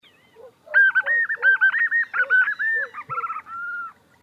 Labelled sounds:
White-eared Puffbird (Nystalus chacuru)
- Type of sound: song
- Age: adult
- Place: Patrocínio, Minas Gerais State, Brazil
- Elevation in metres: 950
- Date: 2021-06-07 08:00